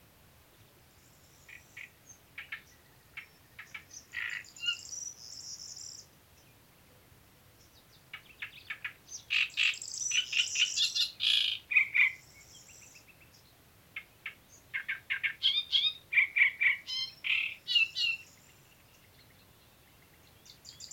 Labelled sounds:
Great Reed Warbler (Acrocephalus arundinaceus)
- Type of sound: song